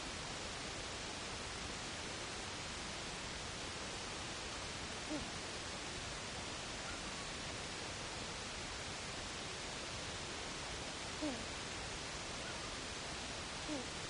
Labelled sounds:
Spruce Grouse (Canachites canadensis)